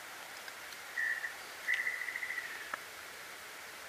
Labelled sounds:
Small-billed Tinamou (Crypturellus parvirostris)
- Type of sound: song
- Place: Caiapônia, Goiás, Brazil
- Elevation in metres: 700
- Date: 2011-11-18 08:30